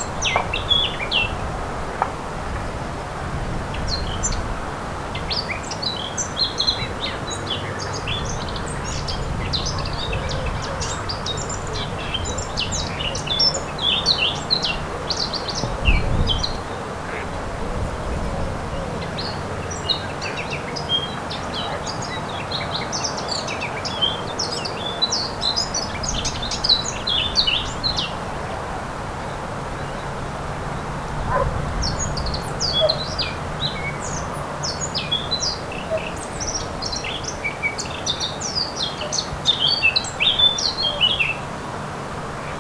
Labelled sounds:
Eurasian Blackcap (Sylvia atricapilla)
- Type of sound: song